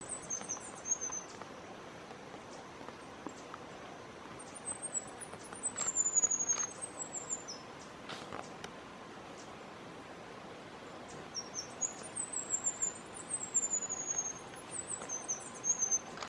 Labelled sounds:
Golden-eyed Flowerpiercer (Diglossa glauca)
- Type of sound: song
- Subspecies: tyrianthina
- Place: Vda/Minchoy San Francisco, Putumayo, Colombia
- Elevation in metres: 2000
- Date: 2016-01-17 14:30